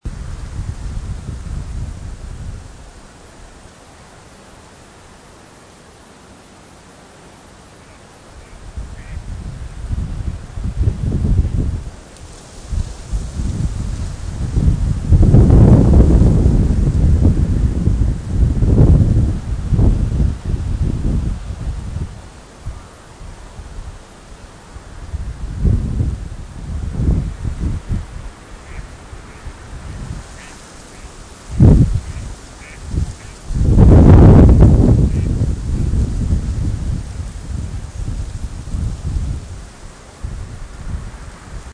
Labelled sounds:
Mallard (Anas platyrhynchos)
- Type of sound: nocturnal flight call
- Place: Blebocraigs, Fife, Scotland, United Kingdom
- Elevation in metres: 130
- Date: 2022-03-15 21:05
- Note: Clear Mallard. AudioMoth